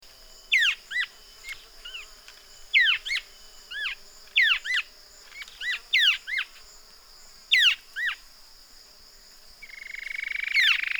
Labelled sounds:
Cherrie's Antwren (Myrmotherula cherriei)
- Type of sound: call, song
- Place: Mitu, Vaupes, Colombia
- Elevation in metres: 190
- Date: 2011-06-12 08:30